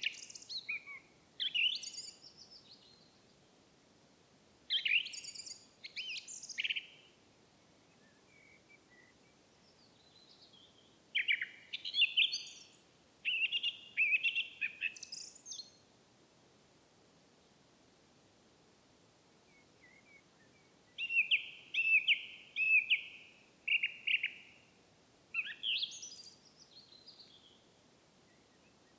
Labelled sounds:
Song Thrush (Turdus philomelos)
- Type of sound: song